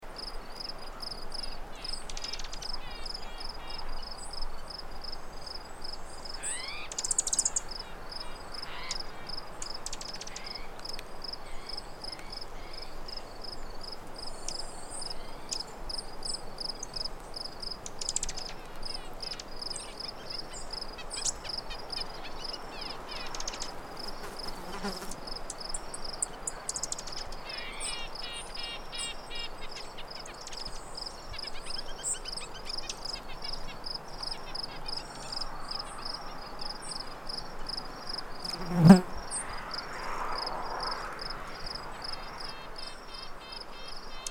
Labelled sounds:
Dark-eyed Junco (Junco hyemalis)
- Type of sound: call
- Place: Pedder Bay, Metchosin, Vancouver Island, BC, Canada
- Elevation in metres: 15
- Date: 2012-09-22 10:19